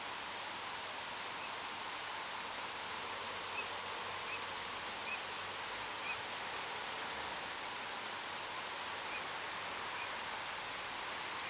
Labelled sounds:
Eurasian Teal (Anas crecca)
- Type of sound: nocturnal flight call
- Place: Great Britain (near Hemel Hempstead), Hertfordshire, England, United Kingdom
- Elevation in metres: 100
- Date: 2021-03-06 20:12